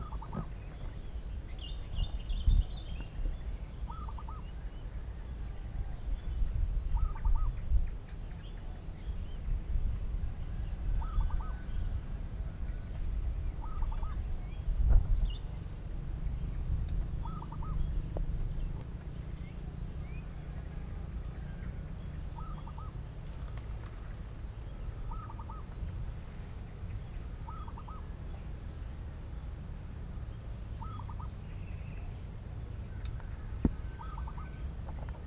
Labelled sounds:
Zebra Dove (Geopelia striata)
- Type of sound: song